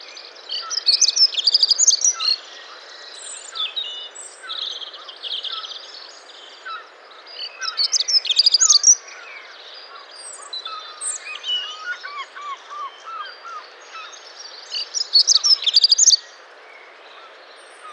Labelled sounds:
Dunnock (Prunella modularis)
- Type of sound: song
- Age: adult
- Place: Camping Le Paradis (near Le Croisic), Loire-Atlantique, Pays de la Loire, France
- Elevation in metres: 10
- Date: 2022-04-14 18:30